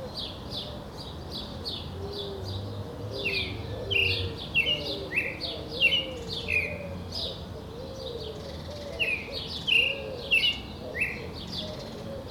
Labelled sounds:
Creamy-bellied Thrush (Turdus amaurochalinus)
- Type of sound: song